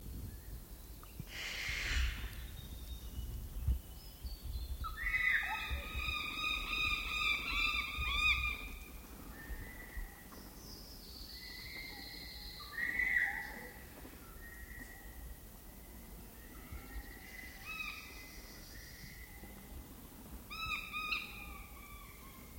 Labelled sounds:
New Zealand Kaka (Nestor meridionalis)
- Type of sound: call
- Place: Mangakino, Otorohanga District, Waikato, New Zealand
- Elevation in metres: 550
- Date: 2020-01-21 07:00